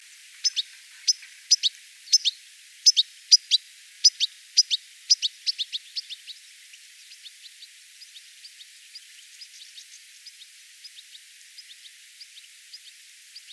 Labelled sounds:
European Goldfinch (Carduelis carduelis)
- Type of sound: call
- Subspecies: parva
- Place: Pico do Areeiro, Madeira, Portugal
- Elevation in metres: 900
- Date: 2014-08-02 08:12
- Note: typical calls, then bird taking off and calling from further away